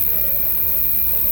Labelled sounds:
Spotted Flycatcher (Muscicapa striata)
- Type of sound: nocturnal flight call
- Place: Sare, Pyrénées-Atlantiques, Nouvelle-Aquitaine, France
- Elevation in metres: 440
- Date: 2021-09-05 03:15